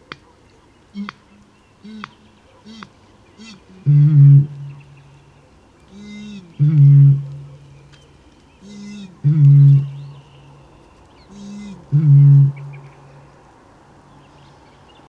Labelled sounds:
Eurasian Bittern (Botaurus stellaris)
- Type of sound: song